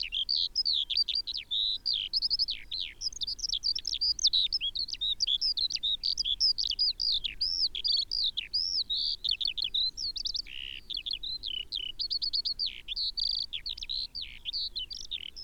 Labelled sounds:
Eurasian Skylark (Alauda arvensis)
- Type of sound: song